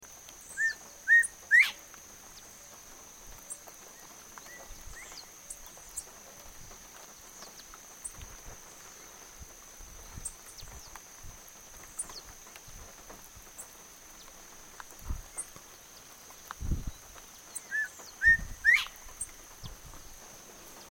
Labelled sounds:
Crested Bobwhite (Colinus cristatus)
- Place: Guarico, Palenqu'e, Venezuela
- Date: 2008-08-09